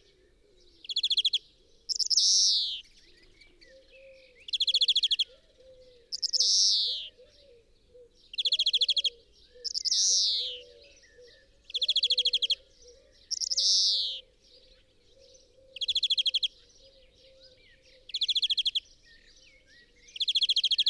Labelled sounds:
European Greenfinch (Chloris chloris)
- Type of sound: call